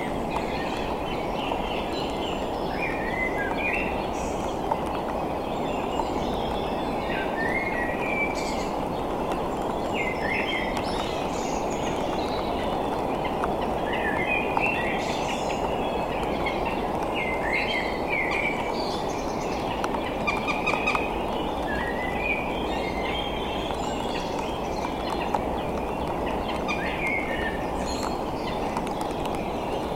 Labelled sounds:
Northern Goshawk (Accipiter gentilis)
- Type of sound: call